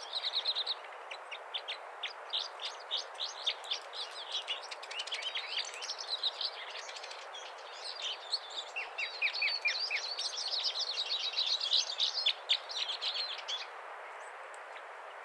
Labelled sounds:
Two-barred Crossbill (Loxia leucoptera)
- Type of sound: song